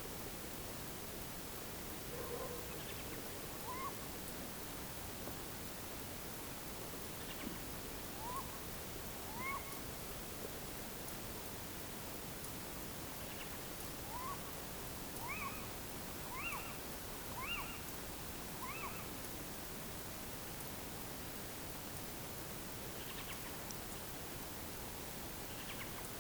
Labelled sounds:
Little Owl (Athene noctua)